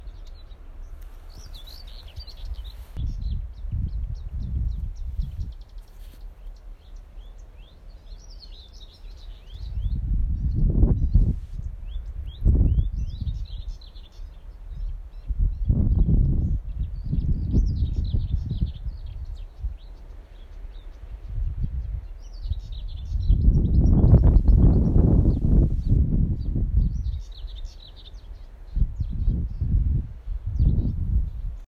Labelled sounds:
Marsh Warbler (Acrocephalus palustris)
- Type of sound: song
- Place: Kilnsea, East Riding of Yorkshire, England, United Kingdom
- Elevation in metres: 5
- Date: 2018-05-25 12:00
- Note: No sound manipulation, recorded on an IPhone SE with no attachments, bird behaving territorialy in potential breeding habitat, but probably just a migrant